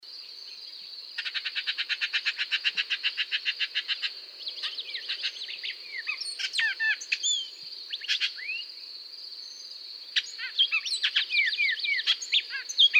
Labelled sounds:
Bullock's Oriole (Icterus bullockii)
- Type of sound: call, dawn song
- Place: Portal, Arizona, United States
- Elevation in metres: 1400
- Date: 2014-07-14 04:49
- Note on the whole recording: frequent changes of perch (six in this recording) and relatively loud song between rattles; adult male singing inside 2m mesquites outside of riparian habitat, probably same bird as recorded on other dates